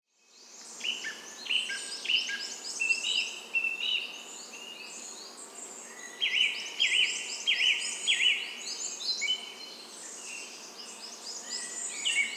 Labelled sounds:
Song Thrush (Turdus philomelos)
- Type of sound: song
- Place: Ziarat, Golestan Province, Iran
- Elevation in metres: 1200
- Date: 2022-04-27 09:40